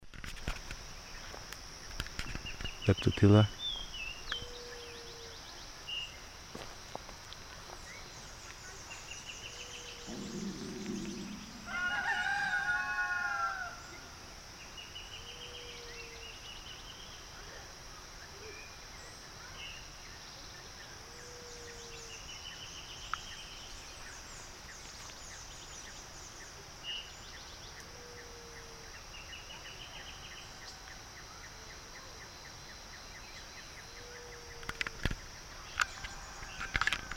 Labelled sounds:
Grey-chested Dove (Leptotila cassinii)
- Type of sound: song
- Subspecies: cerviniventris
- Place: Parque Nacional Patuca (Las Marías Abajo campsite), Olancho, Honduras
- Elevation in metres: 260
- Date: 2014-04-14 05:30
- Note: This individual was not seen at the time of recording, but this or others were seen at other times. Highly disturbed habitat and edge in an área of tropical rainforest